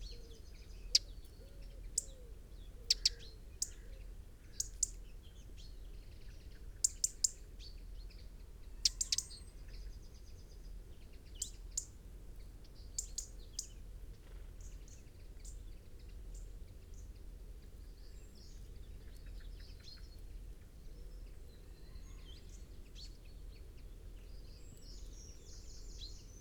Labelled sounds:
Eurasian Wren (Troglodytes troglodytes)
- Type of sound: call